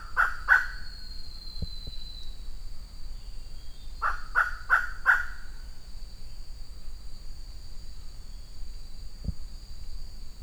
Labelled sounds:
Mountain Peacock-Pheasant (Polyplectron inopinatum)
- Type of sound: call